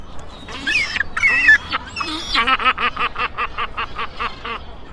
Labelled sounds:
Caspian Gull (Larus cachinnans)
- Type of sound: call
- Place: Hamburg, Hamburg, Germany
- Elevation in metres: 0
- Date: 2019-11-24 11:00